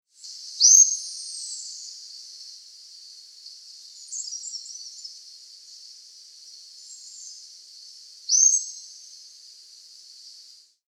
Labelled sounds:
Yellowish Flycatcher (Empidonax flavescens)
- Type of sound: call
- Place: Tapantí NP, Cartago, Costa Rica
- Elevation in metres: 1250
- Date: 2010-03-16 06:55